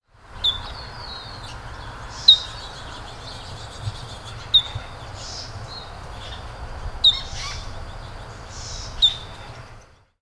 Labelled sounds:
Abert's Towhee (Melozone aberti)
- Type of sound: call
- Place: San Pedro House, Sierra Vista, Cochise County, Arizona, United States
- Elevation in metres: 1200
- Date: 2017-07-21 11:00
- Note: Natural call unfiltered